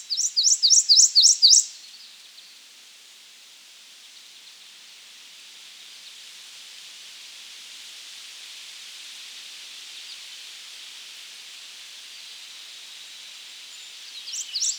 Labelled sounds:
Prothonotary Warbler (Protonotaria citrea)
- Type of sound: song